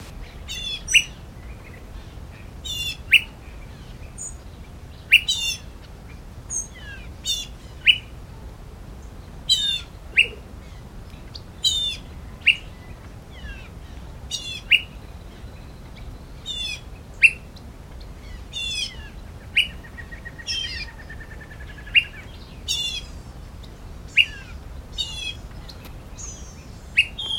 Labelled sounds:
Brown-crested Flycatcher (Myiarchus tyrannulus)
- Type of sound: call
- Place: La Antigua, La Antigua Municipality, Veracruz, Mexico
- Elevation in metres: 0
- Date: 2021-12-17 10:00
- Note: Two birds feeding on a bursera tree